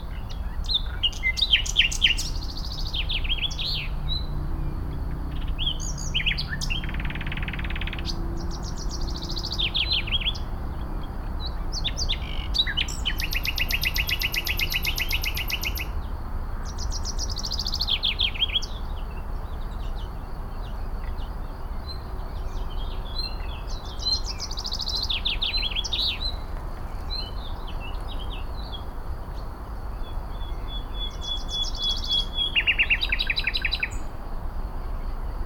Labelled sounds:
Common Nightingale (Luscinia megarhynchos)
- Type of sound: call, song
- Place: Trento (near Località Produttiva I), Trentino, Trentino-Alto Adige, Italy
- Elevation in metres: 200
- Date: 2021-05-09 10:50